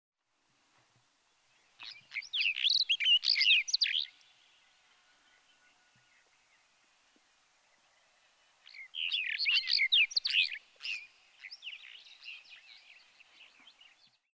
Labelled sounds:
Mountain Wheatear (Myrmecocichla monticola)
- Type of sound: song
- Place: Namibgrens guest farm, Namibia
- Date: 2016-11-06 5:30